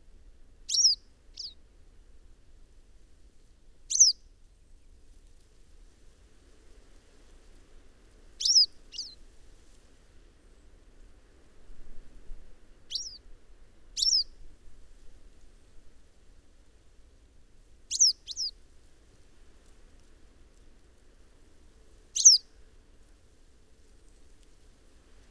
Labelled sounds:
Western Yellow Wagtail (Motacilla flava)